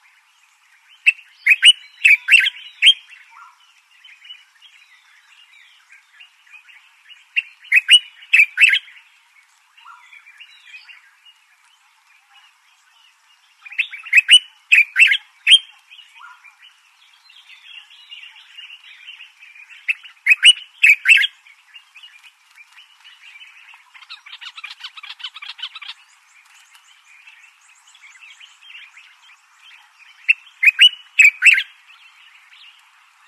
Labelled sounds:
Dark-capped Bulbul (Pycnonotus tricolor)
- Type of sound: dawn song
- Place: Uganda Paraa, Murchinson Falls National Park, NW Uganda, Uganda
- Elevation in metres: 800
- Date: 2011-07-15 6:39